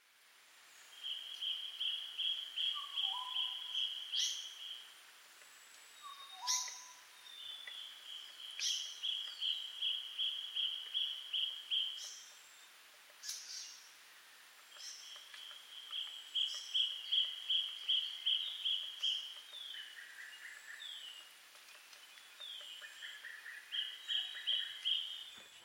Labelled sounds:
Sharpe's Apalis (Apalis sharpii)
- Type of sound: song
- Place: Parc National de la Forêt du Banco, Abidjan, Ivory Coast
- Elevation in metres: 30
- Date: 2016-07-24 11:00
- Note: Probably same bird as XC328372. Fire-bellied Woodpecker tapping on a nearby tree